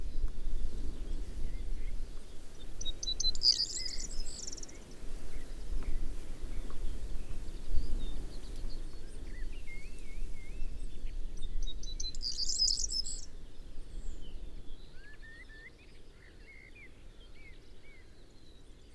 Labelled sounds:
Corn Bunting (Emberiza calandra)
- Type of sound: song
- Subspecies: calandra
- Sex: male
- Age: adult
- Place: Ryedale District (near West Lutton), North Yorkshire, England, United Kingdom
- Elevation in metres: 90
- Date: 2022-06-11 06:01